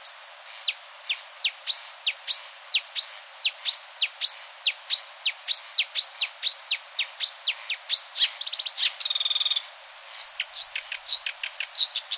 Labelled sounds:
Marsh Warbler (Acrocephalus palustris)